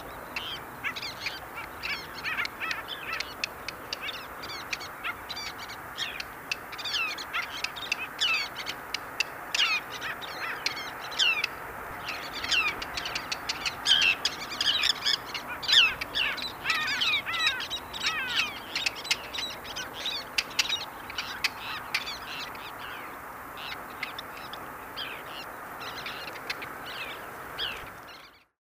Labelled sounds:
Forster's Tern (Sterna forsteri)
- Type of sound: flight call